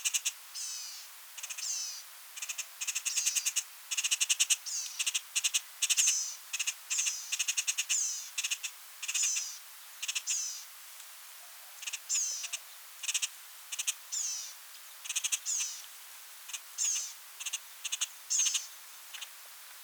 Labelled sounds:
Streak-backed Oriole (Icterus pustulatus)
- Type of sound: call